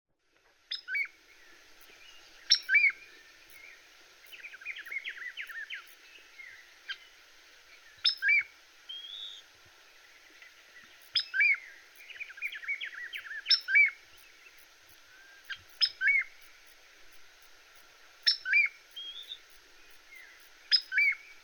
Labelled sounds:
Groove-billed Ani (Crotophaga sulcirostris)
- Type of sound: song
- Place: Area Natural Protegida La Montañona, Chalatenango, El Salvador
- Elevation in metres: 1400
- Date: 2014-07-09 14:30
- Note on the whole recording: Contpus sordidulus at the background. Amplified recording. Recorded at calle a Bosque Histórico La Montañona